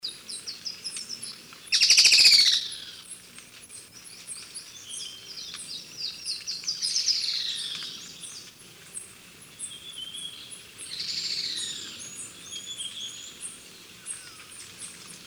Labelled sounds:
Striped Treehunter (Thripadectes holostictus)
- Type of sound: song
- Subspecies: striatidorsus
- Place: Pichincha: Tandayapa ridge 3 km SSW Tandayapa, Ecuador
- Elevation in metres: 2200
- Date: 1993-09-16 06:45